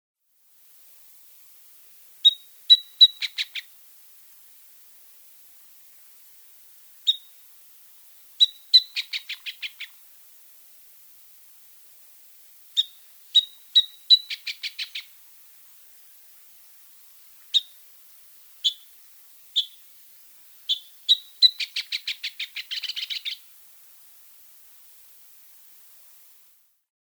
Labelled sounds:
Abert's Towhee (Melozone aberti)
- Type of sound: song
- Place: Night Sky St, Eloy, Pinal County, Arizona, United States
- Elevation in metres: 500
- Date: 2022-02-08 07:59